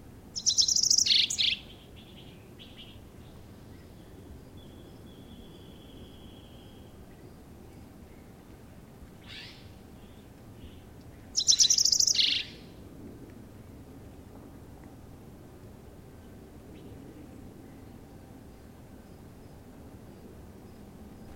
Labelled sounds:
Rufous-crowned Sparrow (Aimophila ruficeps)
- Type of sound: song